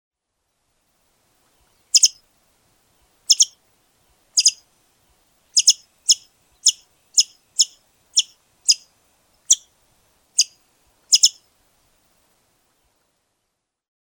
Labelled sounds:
Scimitar-billed Woodcreeper (Drymornis bridgesii)
- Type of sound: call
- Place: Bajos Submeridionales, (ruta hacia La Costa), San Cristobal, Santa Fe, Argentina